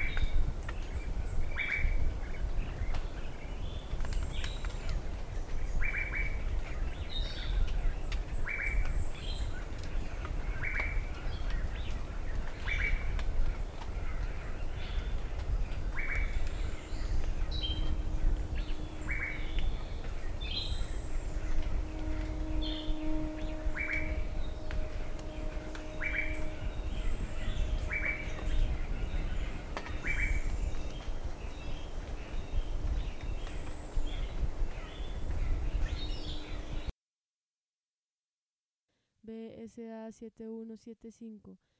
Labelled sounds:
Schwartz's Antthrush (Chamaeza turdina)
- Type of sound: call